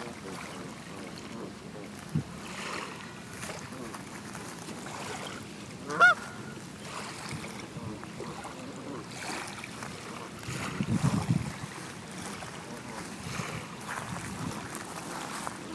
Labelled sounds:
Canada Goose (Branta canadensis)